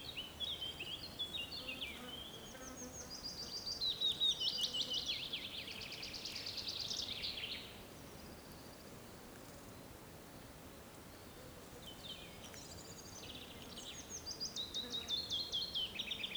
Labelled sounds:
Willow Warbler (Phylloscopus trochilus)
- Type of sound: song